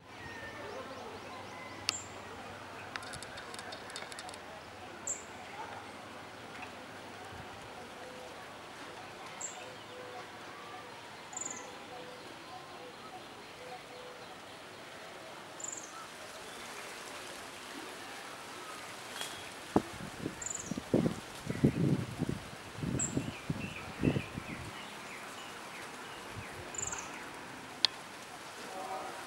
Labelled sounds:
Pale-billed Flowerpecker (Dicaeum erythrorhynchos)
- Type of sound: call
- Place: Bolpur, Birbhum, West Bengal, India
- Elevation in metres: 60
- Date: 2016-05-07 07:30